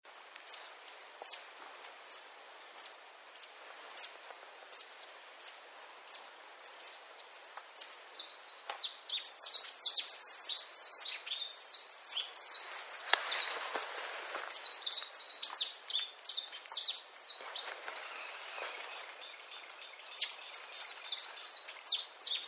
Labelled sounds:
Rufous Wren (Cinnycerthia unirufa)
- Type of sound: call, song
- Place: Distrito Metropolitano de Quito, Pichincha, Ecuador
- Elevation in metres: 3600
- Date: 2012-12-30 11:30